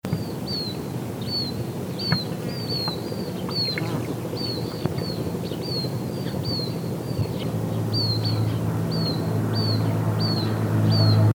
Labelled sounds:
Ground Tit (Pseudopodoces humilis)
- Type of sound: call
- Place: Sichuan; Ruogai, on the edge of the Tibetan Plateau, China
- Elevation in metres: 3300
- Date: 2012-05-29 16:00
- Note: Calling from a building a few km from the town: a pair of birds present, probably near a nest. The second bird can be heard giving the same call in the background. [The correct spelling for the town should probbaly be Ruo Er Gai rather than Ruogai]